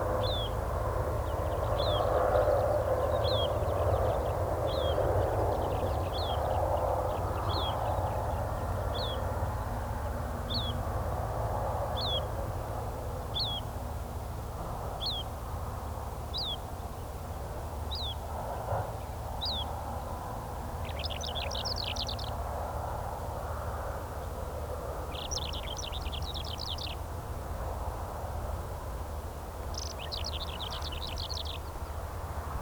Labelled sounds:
Asian Short-toed Lark (Alaudala cheleensis)